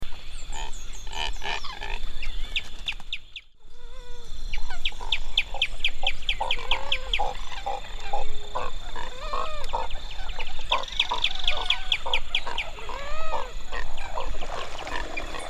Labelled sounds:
Neotropic Cormorant (Nannopterum brasilianum)
- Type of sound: call
- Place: Reserva Ecológica de Guapi Açu (REGUA), RJ, Brazil
- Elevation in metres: 30
- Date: 2014-08-15 06:43
- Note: Guttural croaking of birds on their overnight roost, off Yellow Trail near meter marker 700